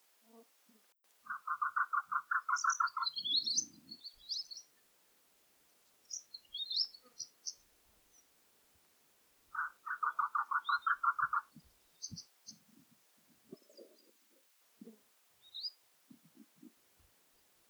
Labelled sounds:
White-eared Honeyeater (Nesoptilotis leucotis)
- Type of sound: call